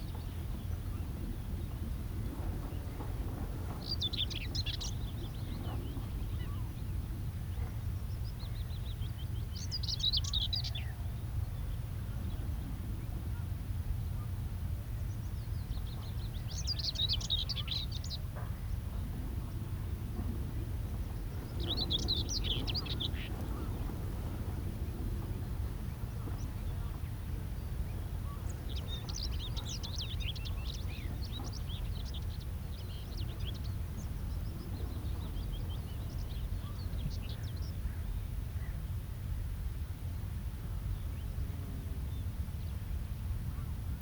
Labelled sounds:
Common Whitethroat (Curruca communis)
- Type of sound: song